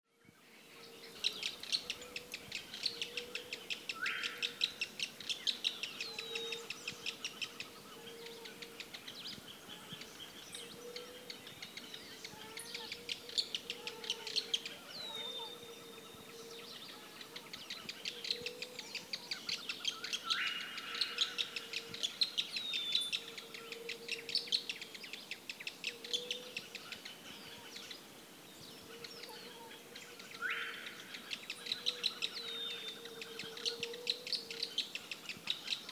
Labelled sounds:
Tawny-crowned Pygmy Tyrant (Euscarthmus meloryphus)
- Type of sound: song
- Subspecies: fulviceps
- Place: Reserva Natural La Ceiba (Zapotillo - Loja) Cabeza de Toro, Ecuador
- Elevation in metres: 460
- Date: 2014-02-15 07:00